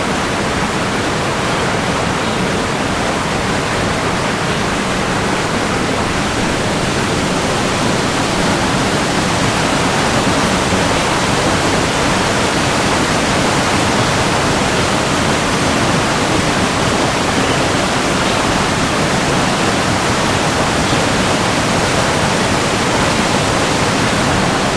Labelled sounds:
Torrent Duck (Merganetta armata)
- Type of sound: alarm calling